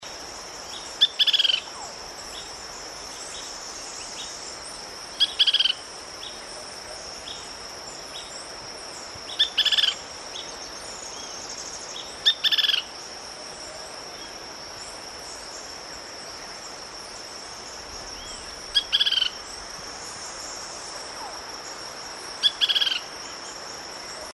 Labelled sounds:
Dark-breasted Spinetail (Synallaxis albigularis)
- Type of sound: song
- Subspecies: albigularis
- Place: Pachicutza, El Pangui, Zamora Chinchipe, Ecuador
- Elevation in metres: 1500
- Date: 2013-04-06 09:30